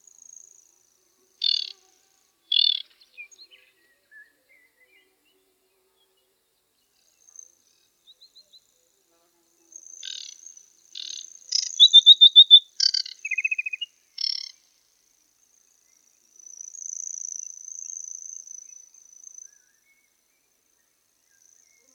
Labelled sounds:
Aquatic Warbler (Acrocephalus paludicola)
- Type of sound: song